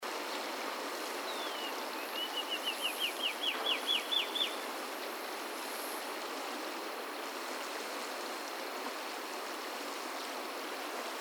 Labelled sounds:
Riverbank Warbler (Myiothlypis rivularis)
- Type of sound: song
- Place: Garganta del Diablo Trail, NP Iguazu, Missiones, Argentina
- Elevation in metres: 215
- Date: 2006-03-11 07:55
- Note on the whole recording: First song natural, rest after playback (some editing between) from bird sitting in branches just over river, wagging tail. Remarkable convergence with Parksia